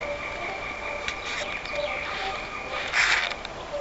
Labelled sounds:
Northern Goshawk (Accipiter gentilis)
- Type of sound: call
- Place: Ryksha, Russian Federation
- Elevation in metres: 130
- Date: 2011-04-24